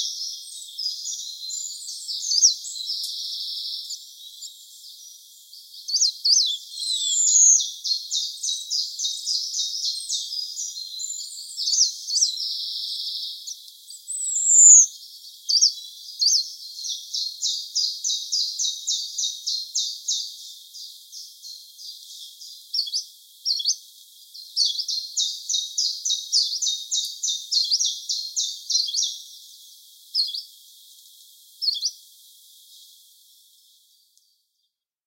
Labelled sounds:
Hume's Leaf Warbler (Phylloscopus humei)